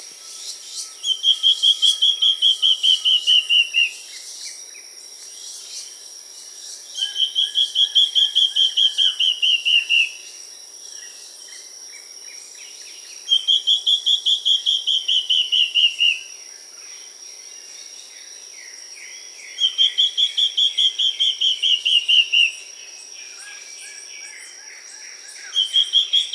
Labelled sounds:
Black-faced Antbird (Myrmoborus myotherinus)
- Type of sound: song
- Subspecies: elegans
- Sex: male
- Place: Nuevo Mundo, Resguardo Indígena Jardín de la Sierra, Orito, Putumayo, Colombia
- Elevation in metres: 1200
- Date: 2019-01-03 07:30